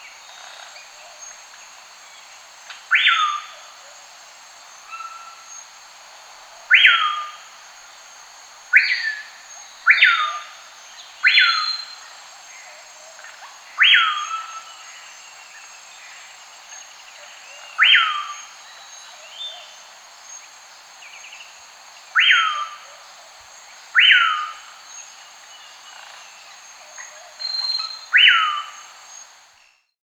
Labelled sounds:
Screaming Piha (Lipaugus vociferans)
- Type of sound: call